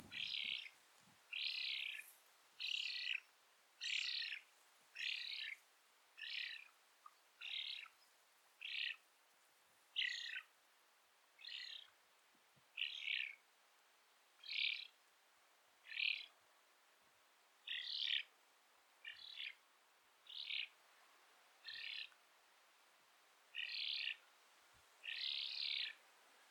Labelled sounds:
Eurasian Spoonbill (Platalea leucorodia)
- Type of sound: call
- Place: Quend, Somme, Hauts-de-France, France
- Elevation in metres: 0
- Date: 2020-06-09 20:30
- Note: Interaction between two individuals during feeding